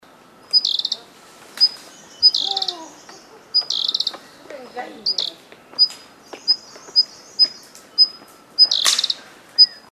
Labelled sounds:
Little Pied Flycatcher (Ficedula westermanni)
- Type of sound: song?
- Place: Laifengshan National Forest Park, China
- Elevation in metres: 1800
- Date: 2008-05-26 07:10